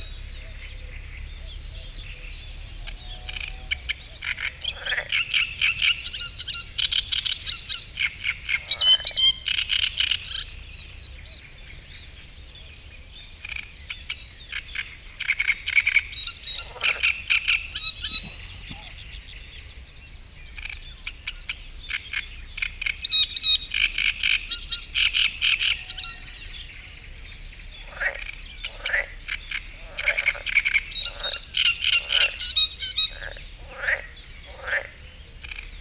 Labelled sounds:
Marsh Frog (Pelophylax ridibundus)
- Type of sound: advertisement call